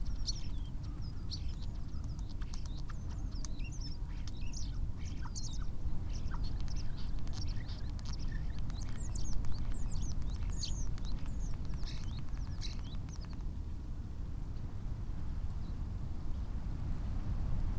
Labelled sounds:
Common Starling (Sturnus vulgaris)